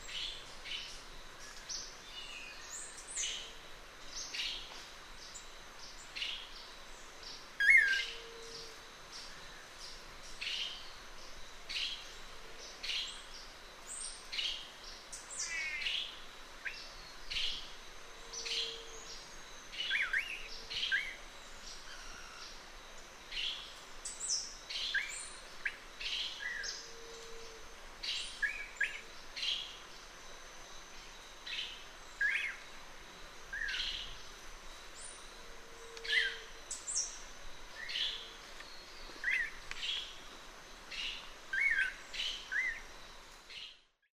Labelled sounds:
Long-tailed Manakin (Chiroxiphia linearis)
- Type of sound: song